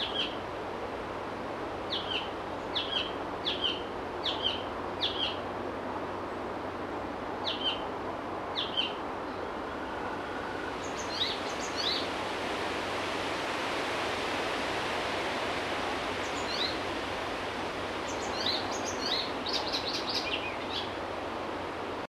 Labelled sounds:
Icterine Warbler (Hippolais icterina)
- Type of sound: song